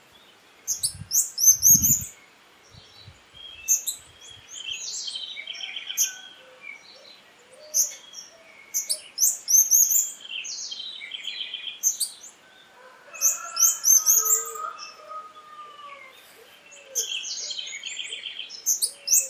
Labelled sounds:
Crowned Slaty Flycatcher (Griseotyrannus aurantioatrocristatus)
- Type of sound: song